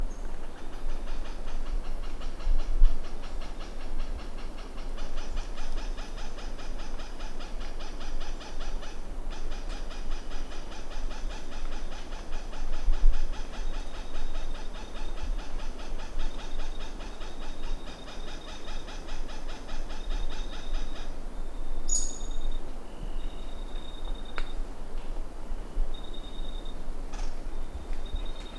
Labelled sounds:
Crimson-bellied Woodpecker (Campephilus haematogaster)
- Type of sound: call
- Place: Fuertecillo, Bolivia
- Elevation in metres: 1860
- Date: 2012-03-02 18:40